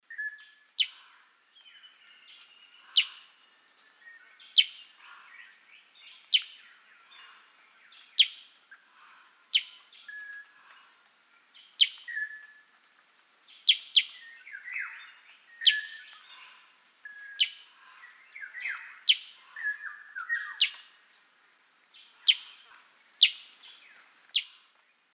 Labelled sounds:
Black-headed Bulbul (Brachypodius melanocephalos)
- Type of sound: call
- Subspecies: hyperemnus
- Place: Teupah Selatan, Kabupaten Simeulue, Aceh, Indonesia
- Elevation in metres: 60
- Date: 2019-08-31 07:37